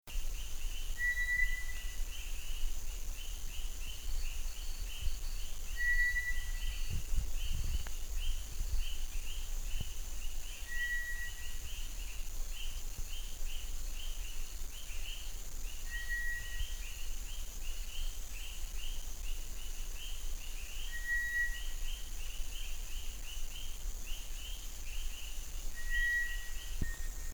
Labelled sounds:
Cinereous Tinamou (Crypturellus cinereus)
- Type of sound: song
- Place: Yarina Lodge, Rio Napo, Orellana, Ecuador
- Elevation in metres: 300
- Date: 2003-04-20